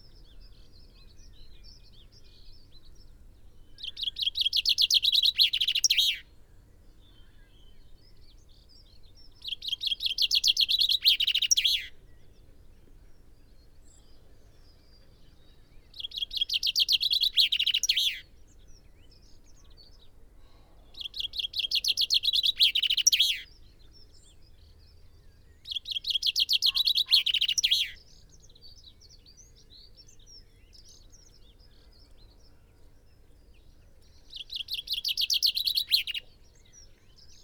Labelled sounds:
Common Chaffinch (Fringilla coelebs)
- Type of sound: song